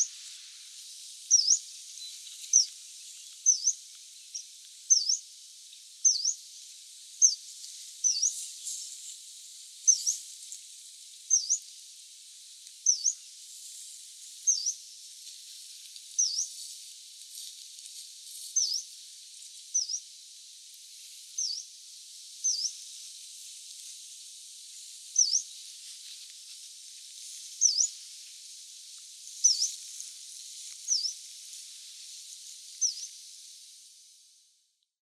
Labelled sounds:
Yellow-browed Warbler (Phylloscopus inornatus)
- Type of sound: call